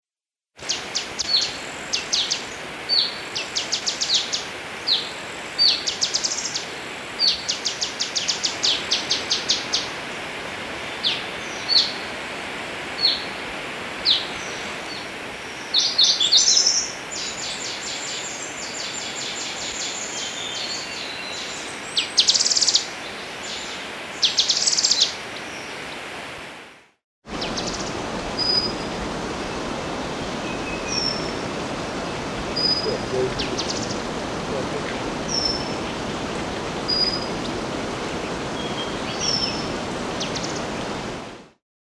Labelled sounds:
Grey-headed Canary-flycatcher (Culicicapa ceylonensis)
- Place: above Tashitang to Damji, Jigme Dorji NP, Bhutan
- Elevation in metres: 1600
- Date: 1994-05-22 09:00
- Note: The dominant chatter and trill calls were confirmed as C. ceylonensis by Paul Holt